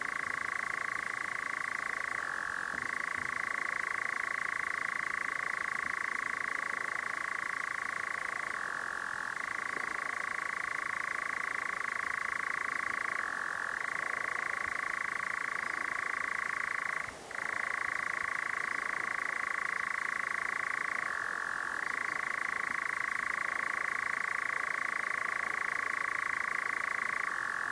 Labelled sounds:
European Nightjar (Caprimulgus europaeus)
- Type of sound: song